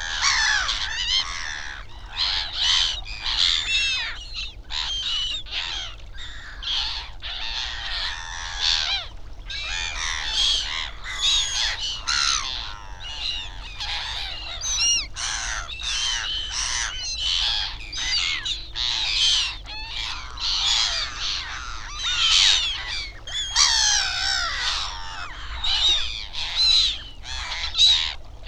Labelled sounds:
Black-headed Gull (Chroicocephalus ridibundus)
- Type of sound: Different vocalizations